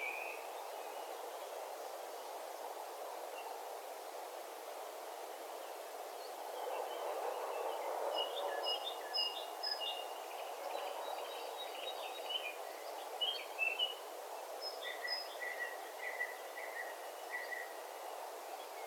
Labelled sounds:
Song Thrush (Turdus philomelos)
- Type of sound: song